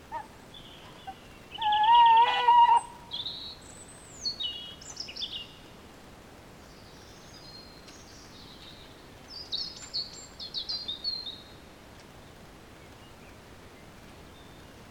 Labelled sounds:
Tawny Owl (Strix aluco)
- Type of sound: song